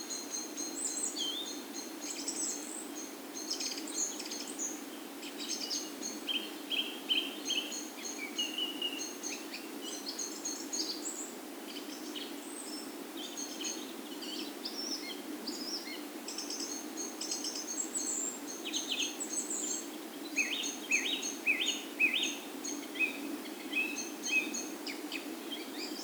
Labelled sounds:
Song Thrush (Turdus philomelos)